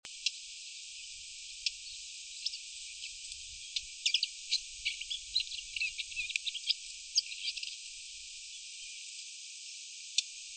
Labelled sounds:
Moustached Warbler (Acrocephalus melanopogon)
- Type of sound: song
- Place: Ravanhar, Unnao, Uttar Pradesh, India
- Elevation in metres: 120
- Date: 2022-02-13 14:04